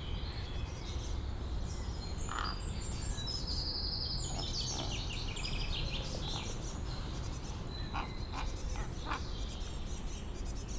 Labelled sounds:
Northern Raven (Corvus corax)
- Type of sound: call